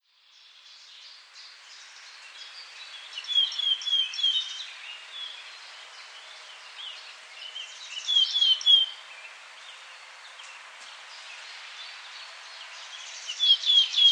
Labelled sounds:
Caspian Tit (Poecile hyrcanus)
- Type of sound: song
- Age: adult
- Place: Tuskestan Road, Iran
- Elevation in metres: 1300
- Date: 2019-04-25 10:00